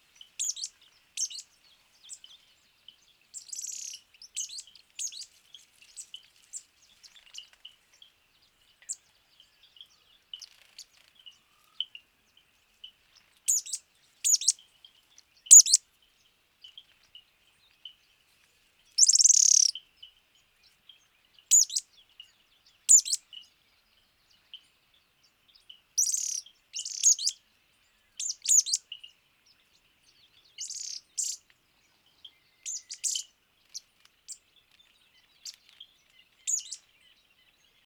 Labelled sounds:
Agile Tit-Tyrant (Uromyias agilis)
- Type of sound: song